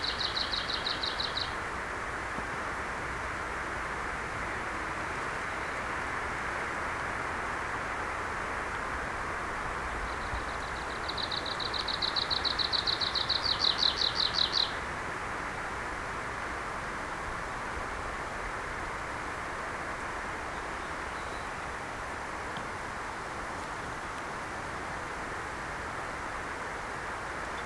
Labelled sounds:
Arctic Warbler (Phylloscopus borealis)
- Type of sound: song